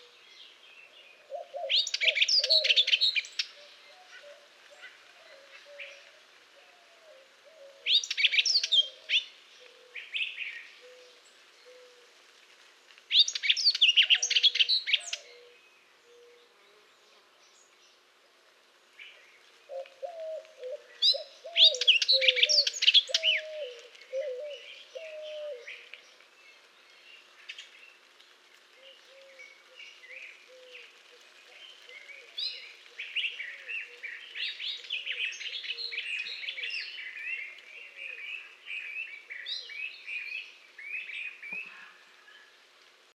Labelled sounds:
Hooded Oriole (Icterus cucullatus)
- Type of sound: song